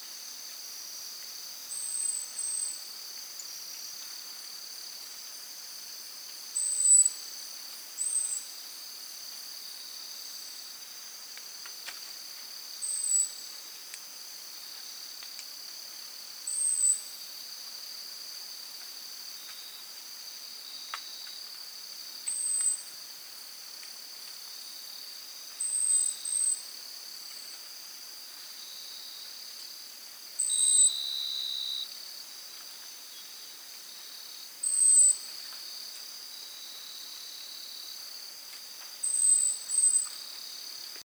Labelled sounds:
Rufous-throated Flycatcher (Ficedula rufigula)
- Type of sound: call